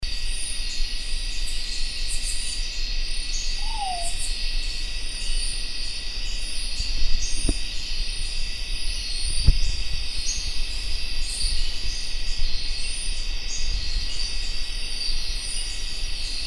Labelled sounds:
Choco Screech Owl (Megascops centralis)
- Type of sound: dawn song
- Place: Santa Rosa del Sur, Bolivar, Colombia
- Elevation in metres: 1600
- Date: 2015-09-03 19:00